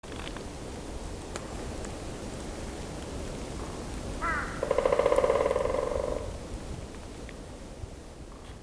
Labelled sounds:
White-backed Woodpecker (Dendrocopos leucotos)
- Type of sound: drumming
- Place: Khasansky District, Primorsky Krai, Russian Federation
- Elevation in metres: 60
- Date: 2016-04-13 08:30